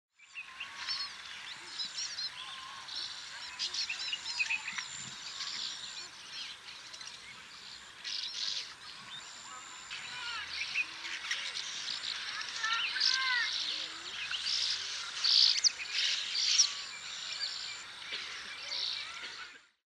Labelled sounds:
Brown-throated Martin (Riparia paludicola)
- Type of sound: call
- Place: Lake Awassa, Ethiopia
- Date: 2015-12-16 17:00